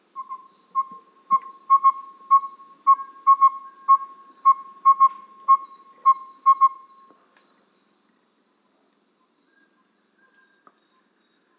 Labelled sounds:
Collared Owlet (Taenioptynx brodiei)
- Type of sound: song
- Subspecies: brodiei
- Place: Ming Feng boardwalk trail at Jianfengling, Hainan Sheng, China
- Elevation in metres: 1000
- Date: 2018-03-21 19:30
- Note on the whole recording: Evergreen secondary broadleaf forest